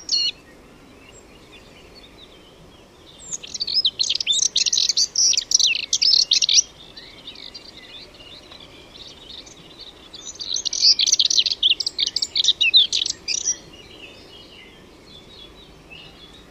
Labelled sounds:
Moltoni's Warbler (Curruca subalpina)
- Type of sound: song